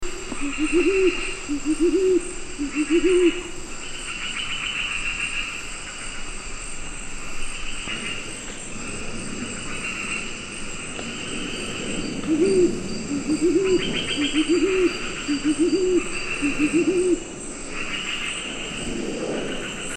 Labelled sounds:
Zoe's Imperial Pigeon (Ducula zoeae)
- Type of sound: song
- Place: Nimbokrang, Papua, Indonesia
- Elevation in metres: 70
- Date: 2014-07-27 16:52